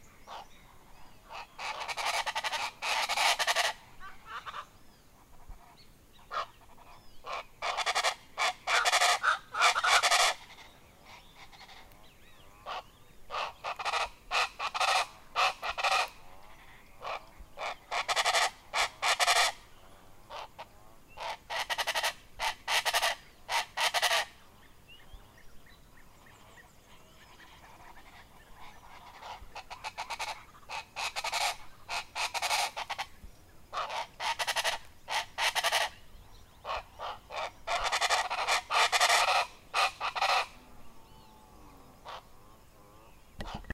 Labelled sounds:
Colombian Chachalaca (Ortalis columbiana)
- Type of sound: song